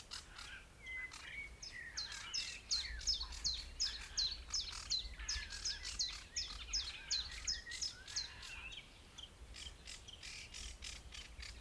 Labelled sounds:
Sedge Warbler (Acrocephalus schoenobaenus)
- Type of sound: call